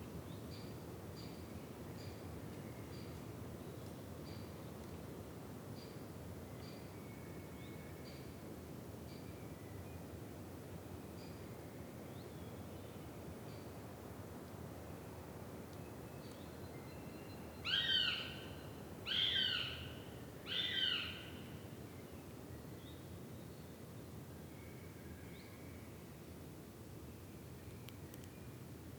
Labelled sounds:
Northern Goshawk (Accipiter gentilis)